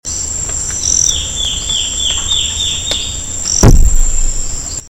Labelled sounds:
Stub-tailed Antbird (Sipia berlepschi)
- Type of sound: song
- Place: Humedal del Yalare, Esmeraldas, Ecuador
- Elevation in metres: 50
- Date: 2008-06-05 8:00
- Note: Just got the last of a series